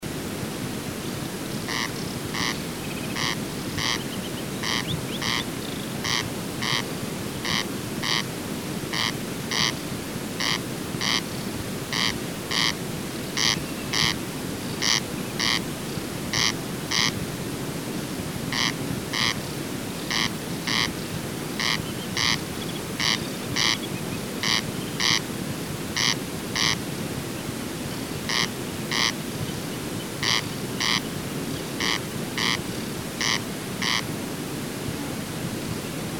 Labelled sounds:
Corn Crake (Crex crex)
- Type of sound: song
- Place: Budy, Poland
- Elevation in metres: 105
- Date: 1988-06-28
- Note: Ref. tape 1A 458-477